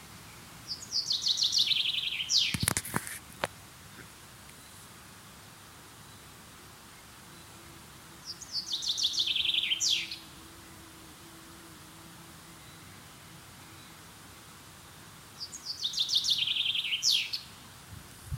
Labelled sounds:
Common Chaffinch (Fringilla coelebs)
- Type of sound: call
- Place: Mrčići, Kosjerić, Serbia
- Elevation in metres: 550
- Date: 2019-04-24 18:57
- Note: Habitat: rural, open woods. Recording normalized